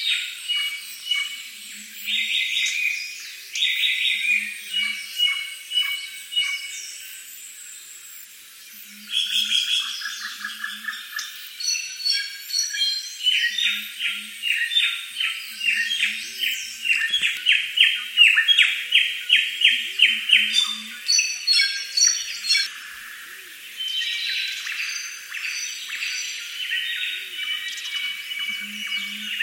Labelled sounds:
Bare-throated Whistler (Pachycephala nudigula)
- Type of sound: song